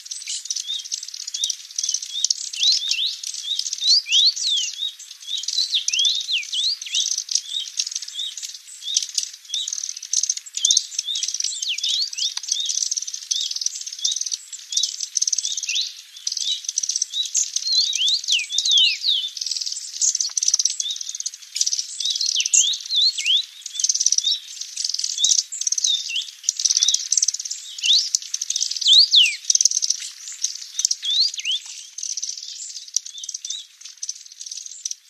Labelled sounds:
Common Rosefinch (Carpodacus erythrinus)